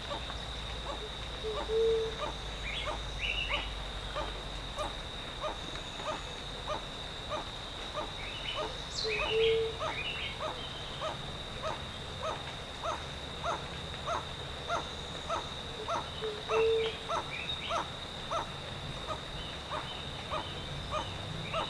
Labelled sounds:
Crimson-rumped Toucanet (Aulacorhynchus haematopygus)
- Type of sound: song